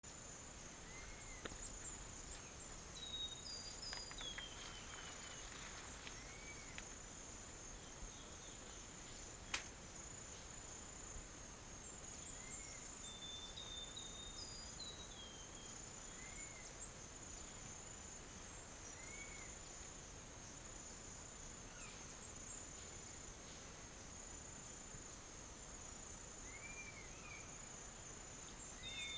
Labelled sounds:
Cinnamon Becard (Pachyramphus cinnamomeus)
- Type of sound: song
- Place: Kurpha, Gracias a Dios, Honduras
- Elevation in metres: 70
- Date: 2020-02-13 07:30